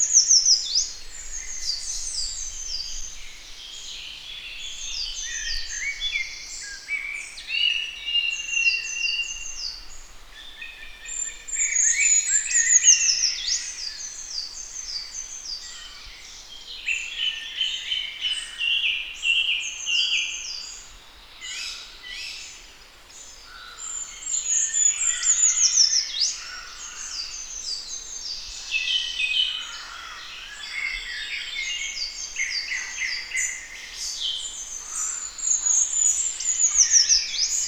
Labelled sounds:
Eurasian Treecreeper (Certhia familiaris)
- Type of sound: song